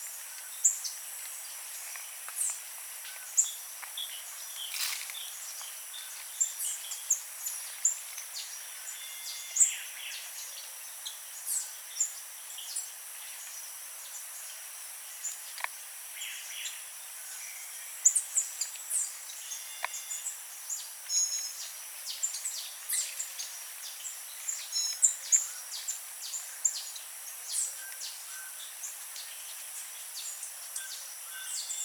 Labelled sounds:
Straw-backed Tanager (Stilpnia argyrofenges)